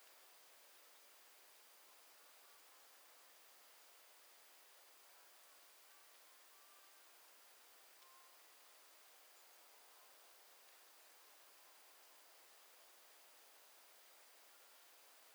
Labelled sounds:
Thick-billed Fox Sparrow (Passerella megarhyncha)
- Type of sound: song